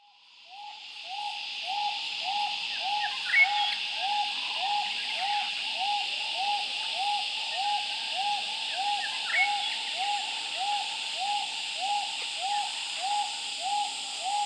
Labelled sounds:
Wonga Pigeon (Leucosarcia melanoleuca)
- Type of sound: call
- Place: Dharug National Park (near Gunderman), New South Wales, Australia
- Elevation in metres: 220
- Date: 2013-11-23 09:00